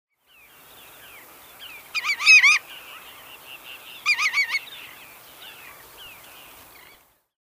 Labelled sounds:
Willet (Tringa semipalmata)
- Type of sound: flight call
- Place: J Street Marina, Chula Vista, San Diego Co, California, United States
- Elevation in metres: 0
- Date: 2020-05-27 07:06
- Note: two in flight